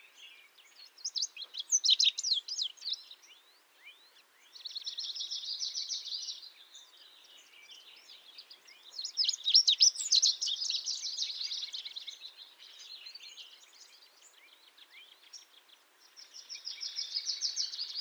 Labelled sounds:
Lazuli Bunting (Passerina amoena)
- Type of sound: song